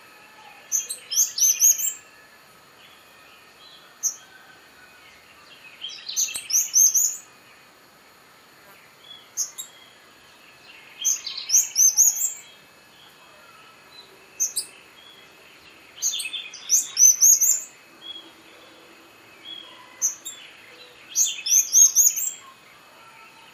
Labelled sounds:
Crowned Slaty Flycatcher (Griseotyrannus aurantioatrocristatus)
- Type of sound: song